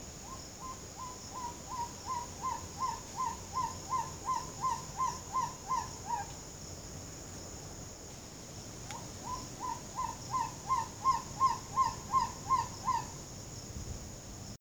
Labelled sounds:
Black-tailed Trogon (Trogon melanurus)
- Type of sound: song
- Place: Fort San Lorenzo, Colon, Panama
- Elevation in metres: 10
- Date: 2014-01-08 16:00
- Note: Calling from flooded mangrove